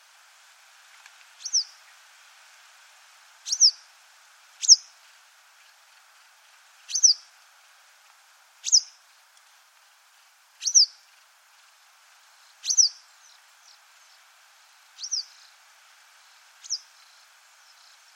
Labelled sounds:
Western Yellow Wagtail (Motacilla flava)
- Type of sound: alarm call
- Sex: male
- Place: Målselv, Troms, Norway
- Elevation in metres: 420
- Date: 2006-06-01 09:30
- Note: M. flava thunbergii